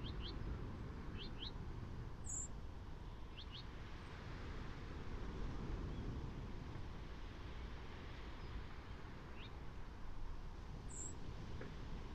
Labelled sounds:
Common Whitethroat (Curruca communis)